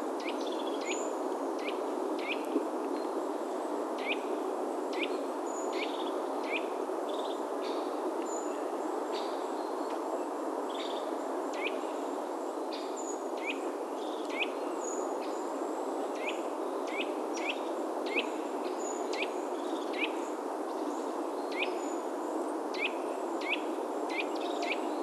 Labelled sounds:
Eurasian Nuthatch (Sitta europaea)
- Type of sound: song